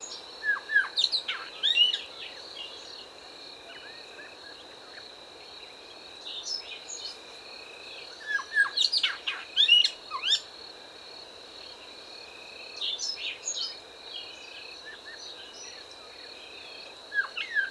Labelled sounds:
Blue Mockingbird (Melanotis caerulescens)
- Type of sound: song
- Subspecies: caerulescens
- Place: MEX OAX MONTE ALBAN, Mexico
- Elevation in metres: 1800
- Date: 2022-07-05 09:10